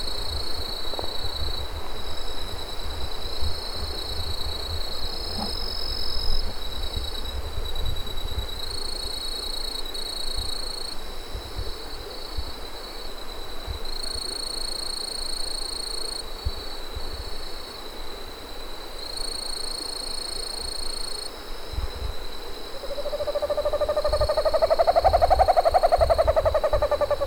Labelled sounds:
Long-tufted Screech Owl (Megascops sanctaecatarinae)
- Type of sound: song